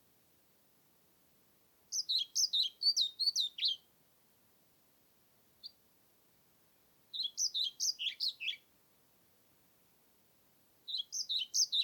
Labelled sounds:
European Pied Flycatcher (Ficedula hypoleuca)
- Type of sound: song